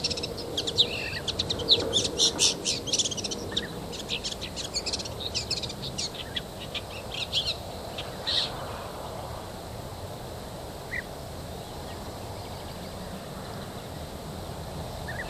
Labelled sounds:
Woodchat Shrike (Lanius senator)
- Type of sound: song